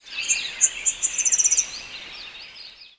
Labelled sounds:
Red Fody (Foudia madagascariensis)
- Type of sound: song
- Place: Kiosques de Bras-Long, Entre-Deux, Reunion Island, France
- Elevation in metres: 600
- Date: 2017-09-24 17:50